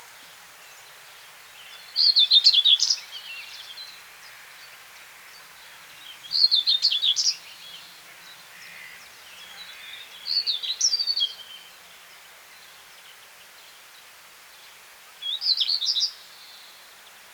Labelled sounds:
Common Whitethroat (Curruca communis)
- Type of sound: song
- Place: Hesse (near Frankfurt am Main), Darmstadt, Hessen, Germany
- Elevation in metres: 100
- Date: 2017-05-25 12:00